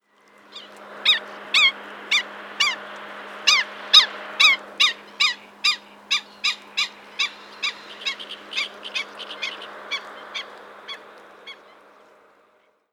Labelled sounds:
Black-winged Stilt (Himantopus himantopus)
- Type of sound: alarm call
- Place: Chiaro di Montalto, Nogara, Verona, Veneto, Italy
- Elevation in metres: 10
- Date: 2013-05-05 10:00